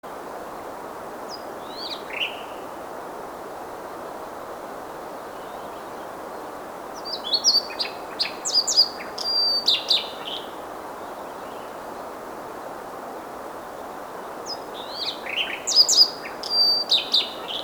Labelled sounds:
Siberian Rubythroat (Calliope calliope)
- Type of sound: song, full song
- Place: Momskiy Natsional'nyy Ulus, Sakha Republic, Russian Federation
- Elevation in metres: 420
- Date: 2021-06-16 22:30